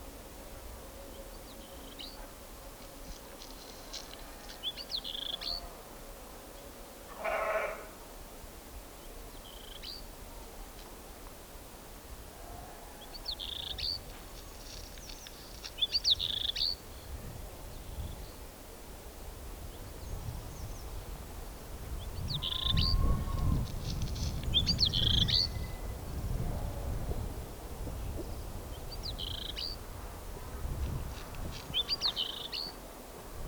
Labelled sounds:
Black Redstart (Phoenicurus ochruros)
- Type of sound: song